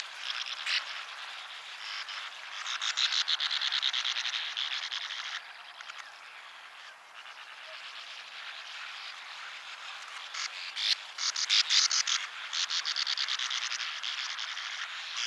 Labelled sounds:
Sand Martin (Riparia riparia)